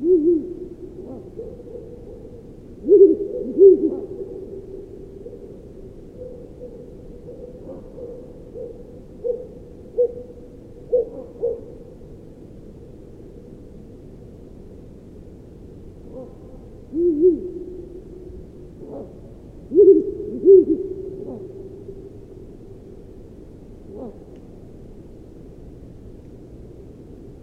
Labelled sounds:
Ural Owl (Strix uralensis)